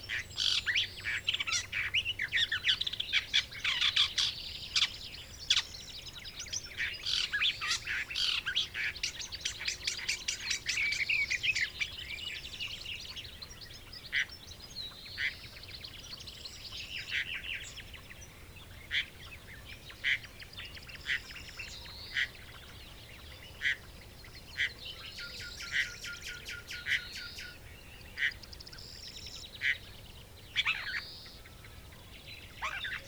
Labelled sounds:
Woodchat Shrike (Lanius senator)
- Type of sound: song